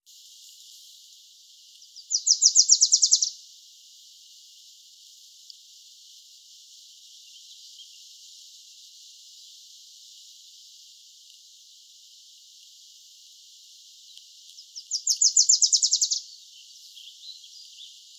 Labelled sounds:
Wilson's Warbler (Cardellina pusilla)
- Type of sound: song
- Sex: male
- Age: adult
- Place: Elk Creek Lane Bridge, Gravelford, Coos County, Oregon, United States
- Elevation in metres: 20
- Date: 2021-05-29 14:12